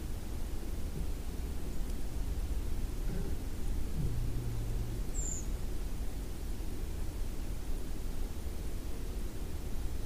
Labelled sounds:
Redwing (Turdus iliacus)
- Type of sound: nocturnal flight call
- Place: Nieuwvliet, Sluis, Zeeland, Netherlands
- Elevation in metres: 0
- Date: 2021-10-25 22:43